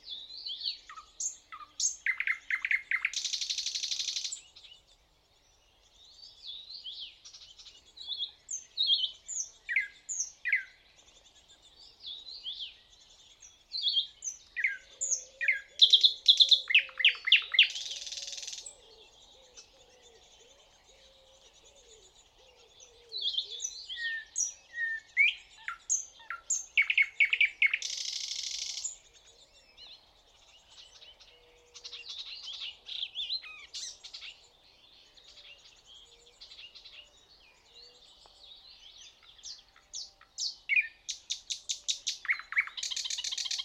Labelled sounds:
Thrush Nightingale (Luscinia luscinia)
- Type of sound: song